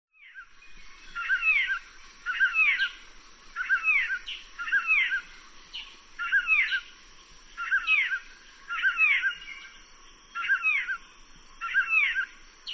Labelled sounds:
Slender-billed Greenbul (Stelgidillas gracilirostris)
- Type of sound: call
- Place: Buhoma, Bwindi Impenetrable Forest, Uganda
- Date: 2022-06-25 12:00